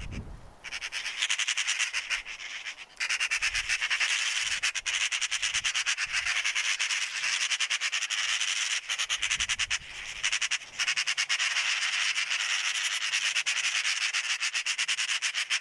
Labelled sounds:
Eurasian Magpie (Pica pica)
- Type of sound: call